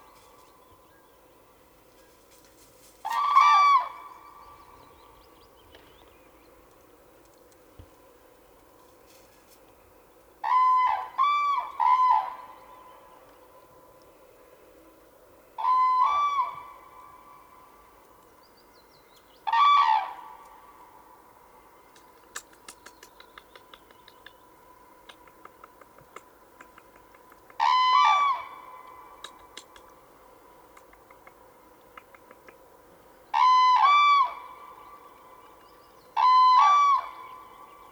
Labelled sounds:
Common Crane (Grus grus)